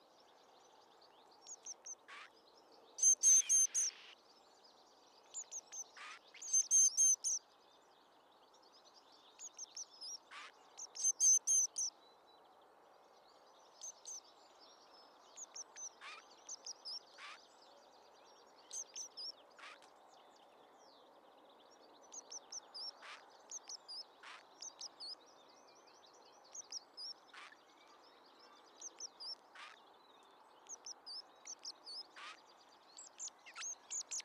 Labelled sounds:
Long-tailed Tit (Aegithalos caudatus)